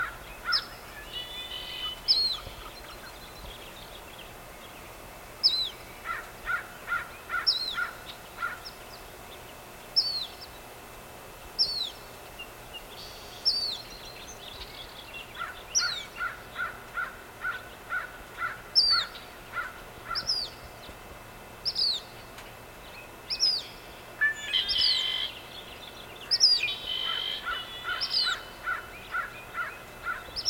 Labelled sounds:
Black Phoebe (Sayornis nigricans)
- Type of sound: call
- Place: Partrick, Napa County, California, United States
- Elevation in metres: 200
- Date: 2017-02-25 07:00